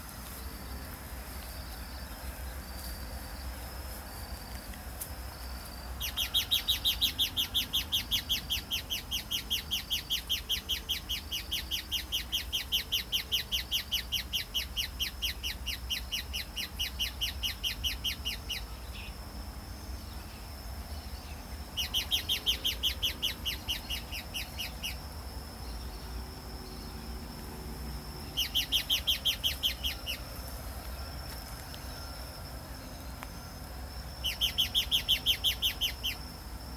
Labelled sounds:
Fuscous Flycatcher (Cnemotriccus fuscatus)
- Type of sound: song